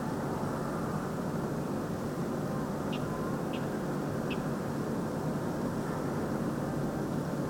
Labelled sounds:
Water Rail (Rallus aquaticus)
- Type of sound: nocturnal flight call
- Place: Moeskroen, Henegouwen, Waals Gewest, Belgium
- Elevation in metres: 30
- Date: 2020-06-10 03:10